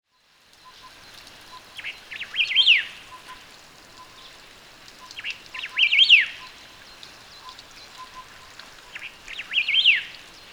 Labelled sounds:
Variegated Laughingthrush (Trochalopteron variegatum)
- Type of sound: call
- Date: 2019-04-20 5:56